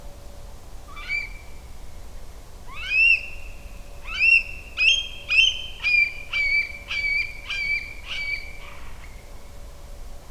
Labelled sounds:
Eurasian Stone-curlew (Burhinus oedicnemus)
- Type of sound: call, flight call
- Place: Arrondissement de Poitiers (near Liniers), Vienne, Nouvelle-Aquitaine, France
- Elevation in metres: 130
- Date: 2023-04-06 00:30